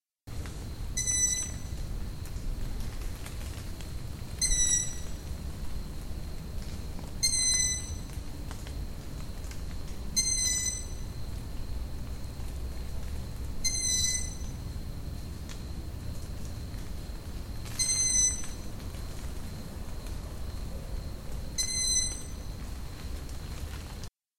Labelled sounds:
Long-eared Owl (Asio otus)
- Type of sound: begging call
- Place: Hilsbach, Baden-Württemberg, Germany
- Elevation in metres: 246
- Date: 2012-05-19 22:00